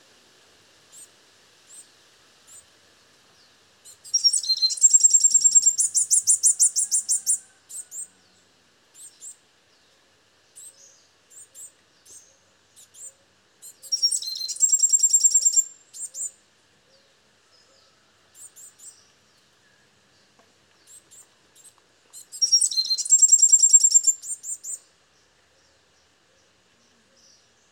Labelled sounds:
Slate-colored Seedeater (Sporophila schistacea)
- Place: Reserva La Esmeralda, Doima, Piedras, Tolima, Colombia
- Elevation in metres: 600
- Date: 2022-05-01 09:30